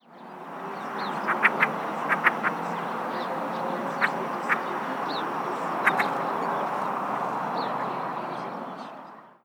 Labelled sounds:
Cactus Wren (Campylorhynchus brunneicapillus)
- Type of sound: call
- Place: Joshua Tree Visitor's Center, San Bernardino County, California, United States
- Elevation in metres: 850
- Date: 2017-02-17 8:43